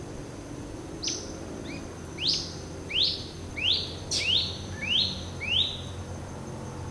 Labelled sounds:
Olivaceous Woodcreeper (Sittasomus griseicapillus)
- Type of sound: song
- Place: Parque Provincial Araucaria, San Pedro, Misiones, Argentina
- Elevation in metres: 550
- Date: 2019-03-25 19:00